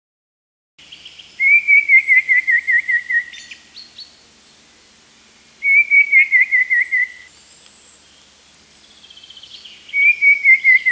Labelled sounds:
Mistle Thrush (Turdus viscivorus)
- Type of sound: song
- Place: Hagenheimer Wald near Hofstetten, Landsberg/Lech, Upper Bavaria, Bavaria, Germany
- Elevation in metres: 700
- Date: 2009-05-11 11:30
- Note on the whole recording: This Mistle Thrush was to hear in the same area four springs long, from 2008 until 2011. Often changing his position on the top of high trees he sang long sequences only with the düdüdü-motive, very loudly. Then disappeared, better to say: the long sequences disappeared. But since then the Mistle Thrushs in this forest uses to sing from time to time those düdüdü-phrases between their art typical phrases. Habitat: mixed forest with a lot of conifers. H.P.Filter